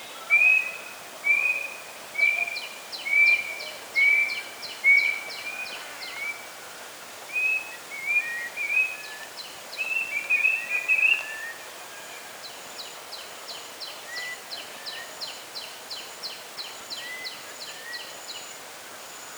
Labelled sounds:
Rusty-breasted Cuckoo (Cacomantis sepulcralis)
- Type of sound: duet
- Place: Kuala Selangor, Selangor, Malaysia
- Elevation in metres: 10
- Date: 1983-01-14 10:50
- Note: Two in mangroves along Selangor River